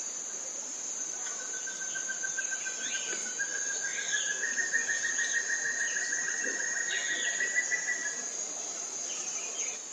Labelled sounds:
Great Black Hawk (Buteogallus urubitinga)
- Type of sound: call
- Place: Parque Nacional de Ilha Grande, São Jorge do Patrocínio, Paraná., Brazil
- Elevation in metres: 380
- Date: 2020-10-04 11:00